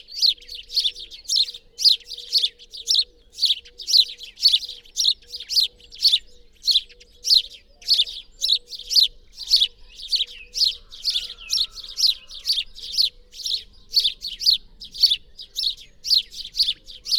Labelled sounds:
House Sparrow (Passer domesticus)
- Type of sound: call